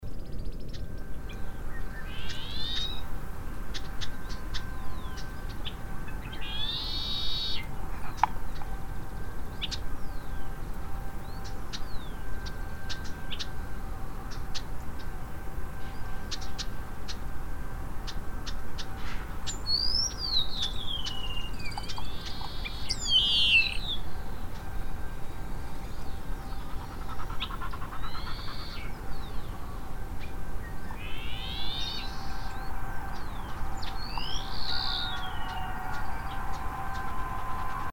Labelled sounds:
Yellow-hooded Blackbird (Chrysomus icterocephalus)
- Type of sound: song
- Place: Humedal Laguna del Neuta, Soacha, Cundinamarca, Colombia
- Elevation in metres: 2600
- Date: 2003-05-24